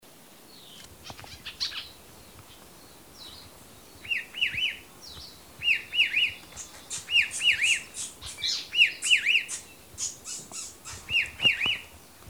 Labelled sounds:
Kauai Elepaio (Chasiempis sclateri)
- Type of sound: call, song
- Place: Alaka'i Swamp trail, Kaua'i, Hawaii, United States
- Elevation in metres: 1230
- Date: 2007-03-21 10:20